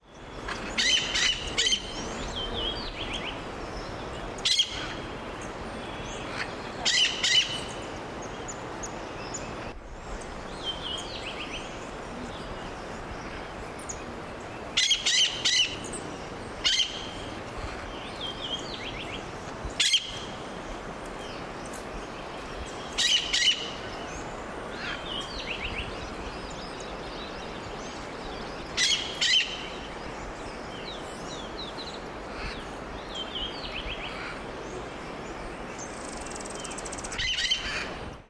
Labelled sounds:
Scarlet-fronted Parakeet (Psittacara wagleri)
- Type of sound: call
- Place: Altamira Edo Barinas, Venezuela
- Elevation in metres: 750
- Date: 2012-11-30 00:00